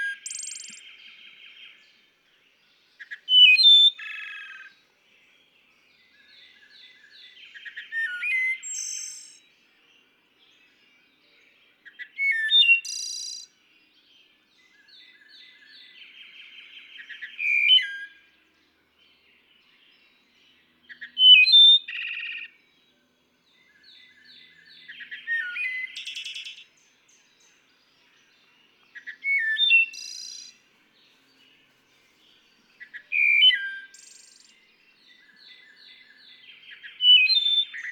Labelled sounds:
Wood Thrush (Hylocichla mustelina)
- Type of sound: dawn song